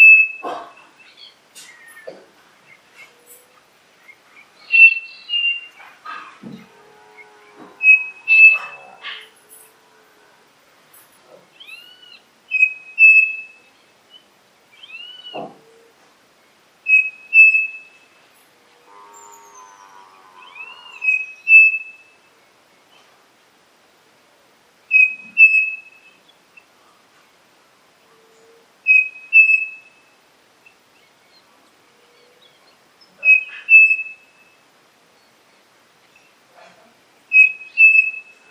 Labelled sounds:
Striped Cuckoo (Tapera naevia)
- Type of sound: song